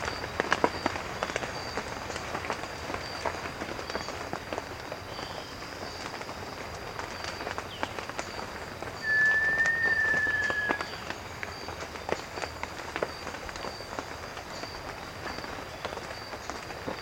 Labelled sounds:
Little Tinamou (Crypturellus soui)
- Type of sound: song
- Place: Reserva privada Yotoco, Yotoco, Valle del Cauca, Colombia
- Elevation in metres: 1400
- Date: 2002-02-13